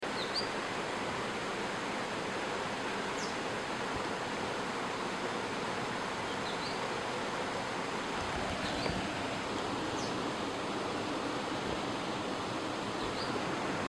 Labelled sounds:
Mistletoebird (Dicaeum hirundinaceum)
- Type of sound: call
- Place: Litchfield Park, Un-Incorporated Area, Northern Territory, Australia
- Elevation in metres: 120
- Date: 2017-04-16 10:00